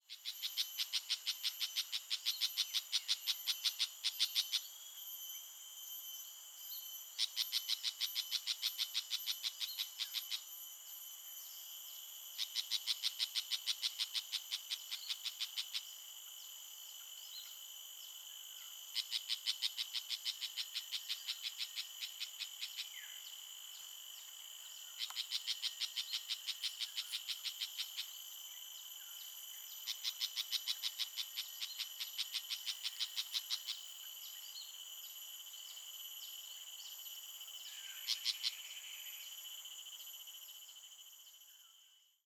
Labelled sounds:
Brown Shrike (Lanius cristatus)
- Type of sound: call
- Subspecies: cristatus
- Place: Kent Ridge Park, Singapore
- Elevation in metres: 50
- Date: 2023-01-21 11:00